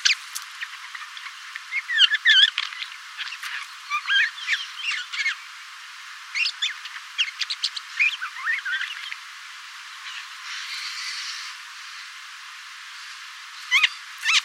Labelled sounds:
Siberian Jay (Perisoreus infaustus)
- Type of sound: song